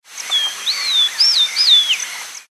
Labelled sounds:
Rufous-collared Sparrow (Zonotrichia capensis)
- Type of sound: song
- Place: Argentina Teyucuare, Misiones, Argentina
- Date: 1995-11-16